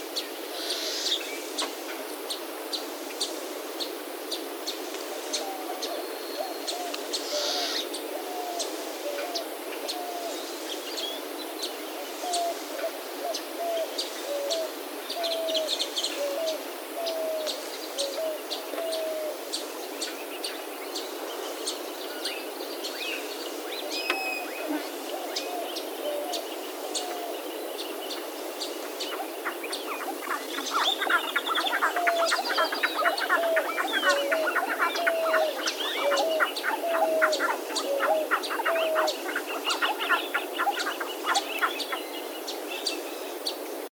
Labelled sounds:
Giant Wren (Campylorhynchus chiapensis)